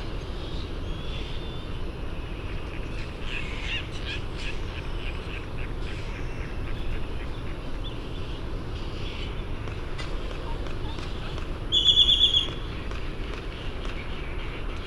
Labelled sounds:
Laysan Albatross (Phoebastria immutabilis)
- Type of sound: call